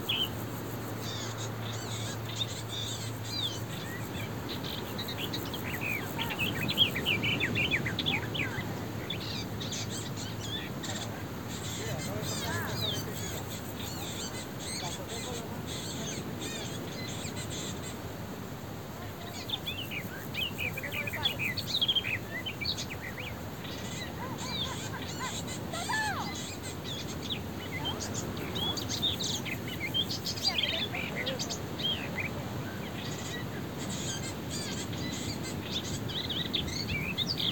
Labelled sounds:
Garden Warbler (Sylvia borin)
- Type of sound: song